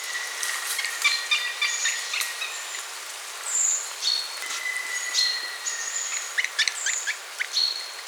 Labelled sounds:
Grey-headed Woodpecker (Picus canus)
- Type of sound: flight call
- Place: Włodawa (near Żłobek), włodawski, lubelskie, Poland
- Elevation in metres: 160
- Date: 2019-03-21 09:00